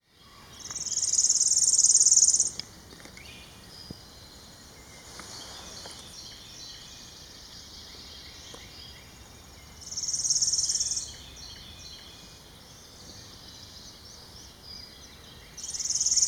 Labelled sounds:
Worm-eating Warbler (Helmitheros vermivorum)
- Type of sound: song
- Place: Salford Township (near Telford), Montgomery County, Pennsylvania, United States
- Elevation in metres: 100
- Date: 2021-05-08 06:58